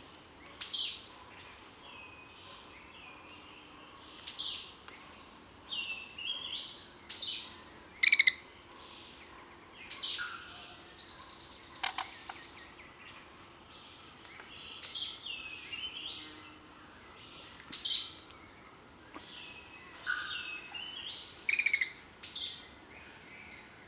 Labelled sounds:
Black-capped Foliage-gleaner (Philydor atricapillus)
- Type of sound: call